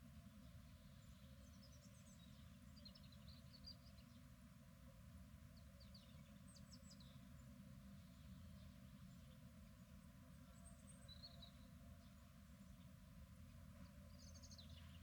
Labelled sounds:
Song Thrush (Turdus philomelos)